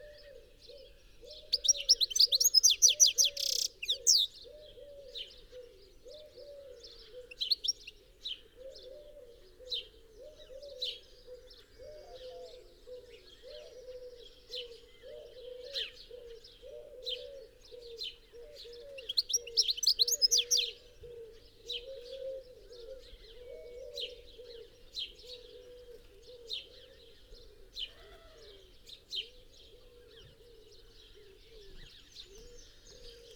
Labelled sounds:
European Goldfinch (Carduelis carduelis)
- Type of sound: song